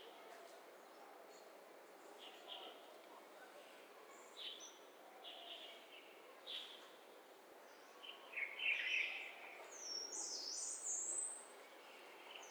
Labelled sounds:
Yellow-browed Warbler (Phylloscopus inornatus)